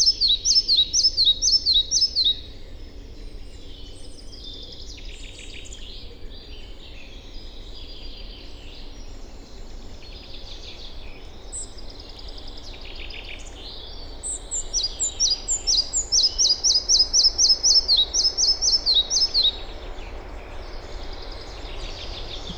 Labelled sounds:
Red-breasted Flycatcher (Ficedula parva)
- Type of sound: song